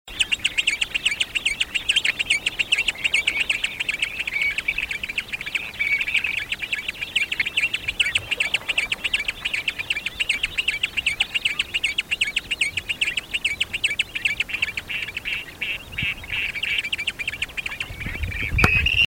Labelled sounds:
Western Grebe (Aechmophorus occidentalis)
- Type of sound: begging call
- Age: juvenile
- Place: Wenden, La Paz County, Arizona, United States
- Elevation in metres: 340
- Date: 2017-10-11 09:00
- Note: Recorded from my kayak. I was allowed to come within 15 meters of the birds. The juvenile bird was getting to be fairy large yet followed real close to the adults with incessant begging. Habitat is a large reservoir in the lower desert scrub and is quite remote. The lake hosts hundreds of Western and Clark's grebes which breed here mostly at the NE end of the lake. I have witnessed and photographed hybrid clark/westerns but this juvenile in the audio recording is all Western